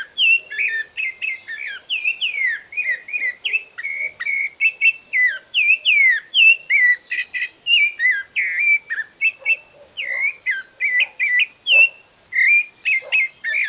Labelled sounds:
Rufous-bellied Thrush (Turdus rufiventris)
- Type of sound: song